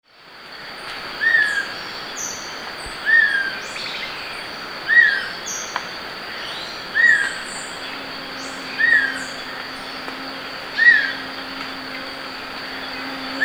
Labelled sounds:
Large-headed Flatbill (Ramphotrigon megacephalum)
- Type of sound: call
- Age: adult
- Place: RPPN Serra Bonita, Camacan, Bahia., Brazil
- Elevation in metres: 850
- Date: 2017-06-09 08:30